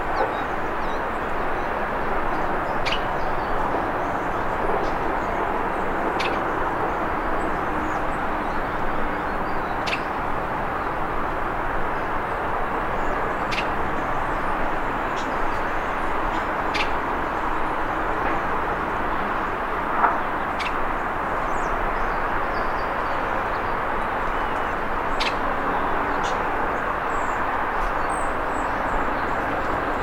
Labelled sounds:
Western Tanager (Piranga ludoviciana)